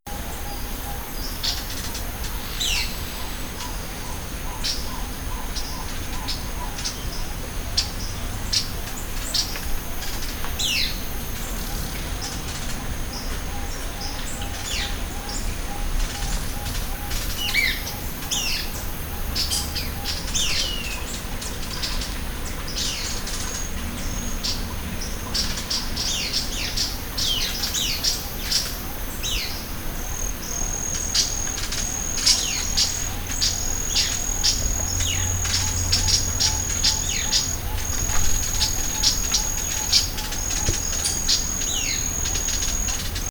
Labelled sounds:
Dusky-faced Tanager (Mitrospingus cassinii)
- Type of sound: call
- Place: Torti, San Francisco Nature Reserve, Panama
- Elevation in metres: 320
- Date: 2017-02-08 15:30